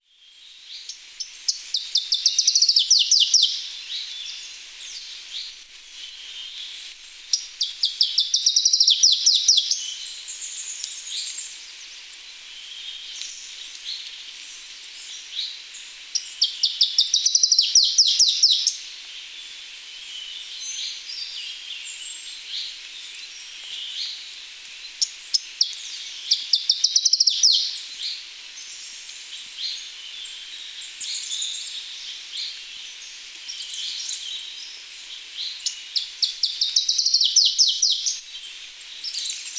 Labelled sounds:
Black-crested Warbler (Myiothlypis nigrocristata)
- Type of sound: song
- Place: Napo: 'Cabañas San Isidro', 1-2 km SW Cosanga, Ecuador
- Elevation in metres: 2100
- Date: 2024-03-10 06:57